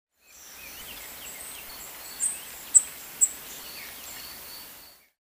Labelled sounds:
Cape May Warbler (Setophaga tigrina)
- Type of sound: flight call
- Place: Merritt Island NWR, Dummitt Grove, Brevard County, Florida, United States
- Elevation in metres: 0
- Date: 2018-04-19 09:20